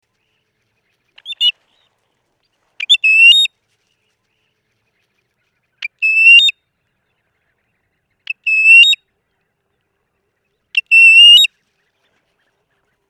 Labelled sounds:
American Golden Plover (Pluvialis dominica)
- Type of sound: alarm call
- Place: Ikroavik Lake, Barrow, North Slope Borough, Alaska, United States
- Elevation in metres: 10
- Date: 2013-06-14 00:10
- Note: alarm calls from the same female bird as in XC149499